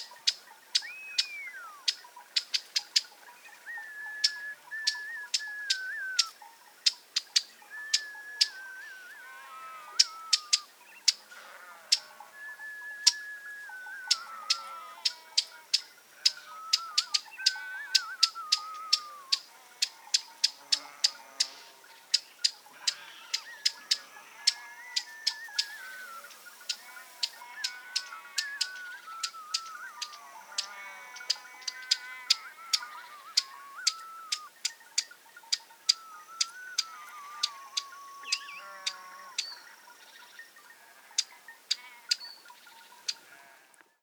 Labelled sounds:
Cetti's Warbler (Cettia cetti)
- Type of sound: call